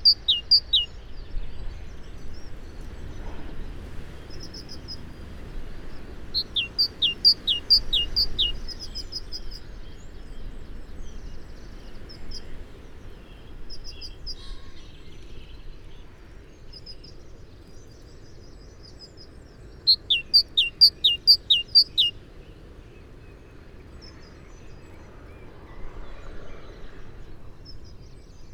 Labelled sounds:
Great Tit (Parus major)
- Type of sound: song